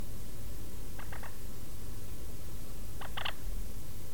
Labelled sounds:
Common Moorhen (Gallinula chloropus)
- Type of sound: flight call, nocturnal flight call
- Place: Great Britain (near Hunmanby), North Yorkshire, England, United Kingdom
- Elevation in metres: 60
- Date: 2021-03-04 02:03